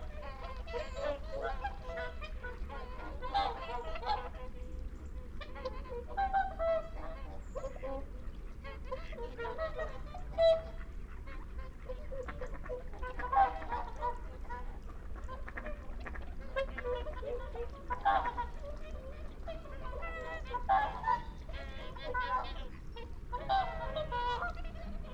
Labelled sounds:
Whooper Swan (Cygnus cygnus)